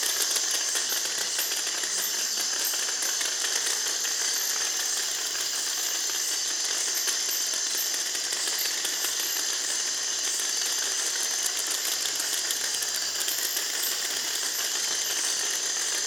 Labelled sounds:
Oilbird (Steatornis caripensis)
- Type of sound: call